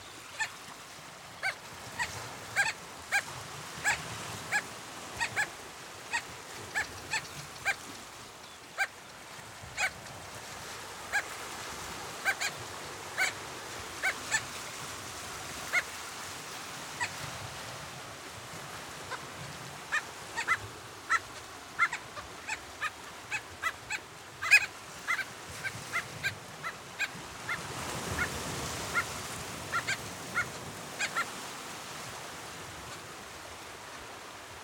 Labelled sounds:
Bridled Tern (Onychoprion anaethetus)
- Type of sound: call